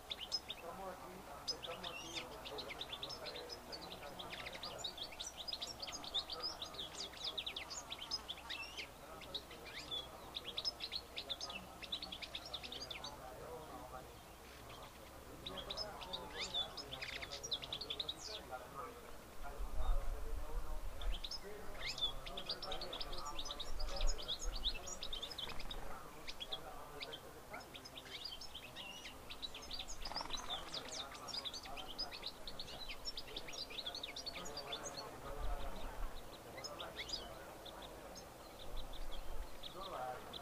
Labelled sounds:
European Goldfinch (Carduelis carduelis)